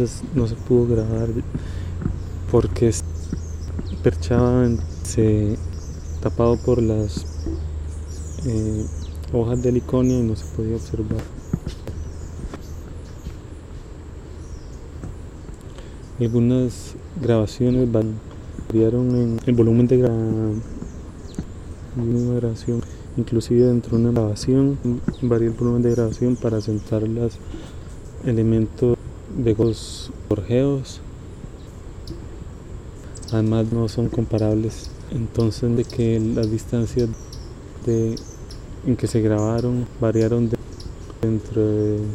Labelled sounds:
Scaly-breasted Hummingbird (Phaeochroa cuvierii)
- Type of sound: song